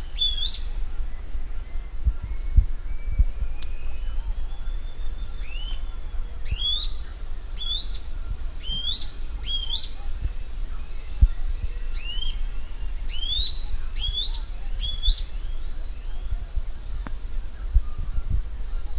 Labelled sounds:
Grey-crowned Flatbill (Tolmomyias poliocephalus)
- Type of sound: day song?